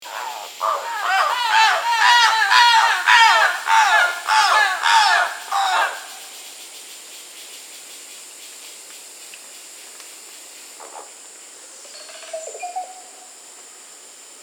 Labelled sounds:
Red-throated Caracara (Ibycter americanus)
- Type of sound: song
- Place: Yasuní Research Station, Parque Nacional Yasuní, Orellana, Ecuador
- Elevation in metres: 280
- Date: 2008-01-08 10:20